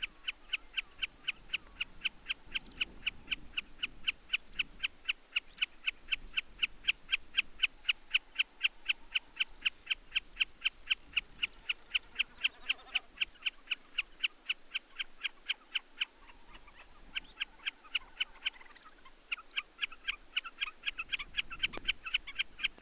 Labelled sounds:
Common Snipe (Gallinago gallinago)